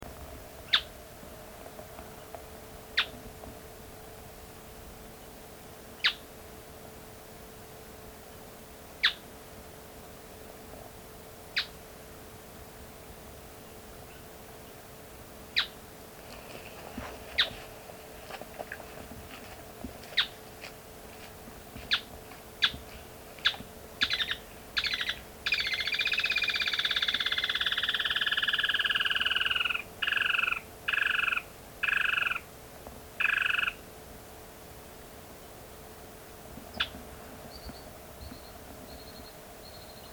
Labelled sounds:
Ash-colored Tapaculo (Myornis senilis)
- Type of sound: song
- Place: Cauca; Parque Nacional Natural Purace, Colombia
- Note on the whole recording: Previously published on AVoCet as AV9249. Certainty: 100%. ID determined by: not specifically indicated; recordist normally sees birds recorded and indicates if any question; distinctive. GPS: GeoHack